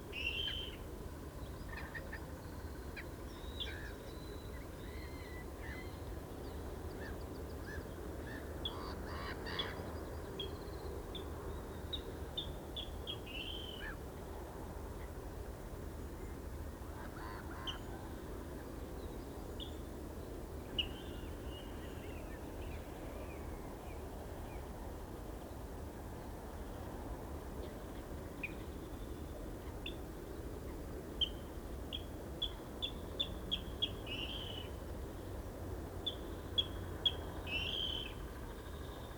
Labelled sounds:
Water Rail (Rallus aquaticus)